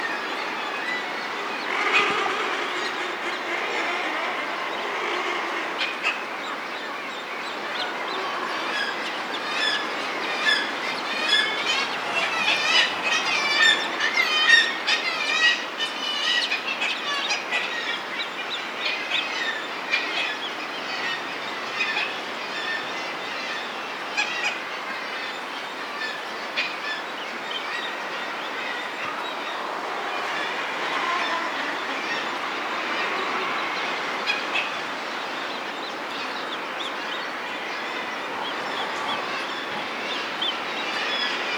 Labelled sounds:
Thick-billed Murre (Uria lomvia)
- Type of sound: call, song
- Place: Westfjords Region, Iceland
- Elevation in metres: 140
- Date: 2018-07-21 08:00